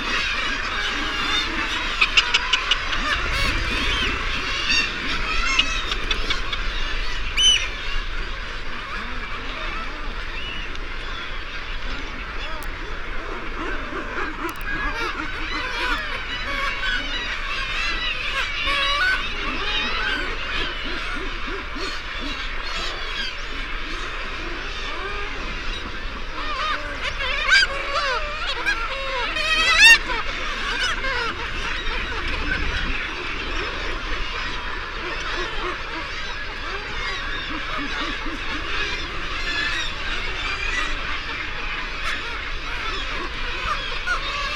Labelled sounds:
Black-legged Kittiwake (Rissa tridactyla)